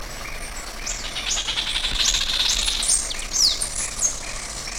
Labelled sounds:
Tepui Foliage-gleaner (Syndactyla roraimae)
- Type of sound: song
- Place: Upper escalera, Bolivar, Venezuela
- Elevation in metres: 1000
- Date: 1994-10-22 06:15
- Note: ID certainty 100%. (Archiv. tape 13 side B track 30 seq. C)